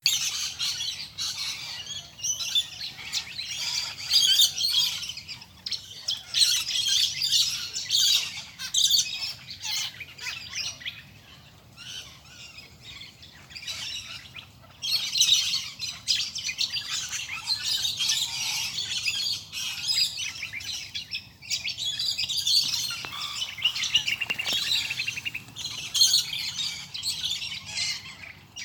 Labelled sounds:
Red-collared Lorikeet (Trichoglossus rubritorquis)
- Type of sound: call
- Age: adult, juvenile
- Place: Holmes, Darwin Municipality, Northern Territory, Australia
- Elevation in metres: 10
- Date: 2021-07-12 18:24
- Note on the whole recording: noisy vocalisations of flock feeding in tree